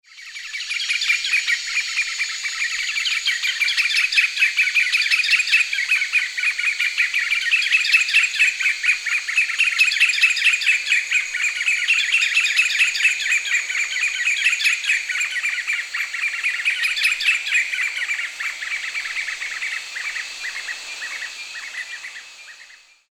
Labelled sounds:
White-fronted Nunbird (Monasa morphoeus)
- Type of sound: canto
- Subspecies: peruana
- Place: Linha C-01, Brazil
- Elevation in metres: 100
- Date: 2018-08-05 09:15